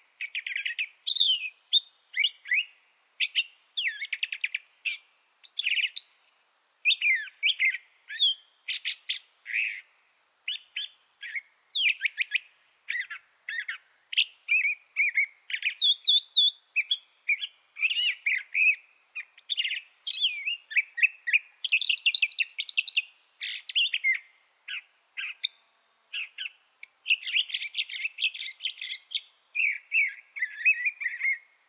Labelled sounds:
Crissal Thrasher (Toxostoma crissale)
- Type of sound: song